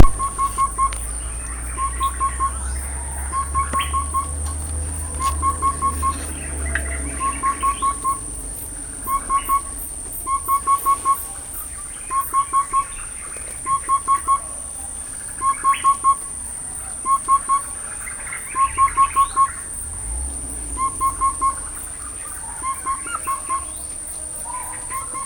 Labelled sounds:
White-spotted Flufftail (Sarothrura pulchra)
- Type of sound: song
- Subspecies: pulchra
- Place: Aboabo, Kakum National Park, Ghana
- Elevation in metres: 100
- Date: 2021-11-05 11:00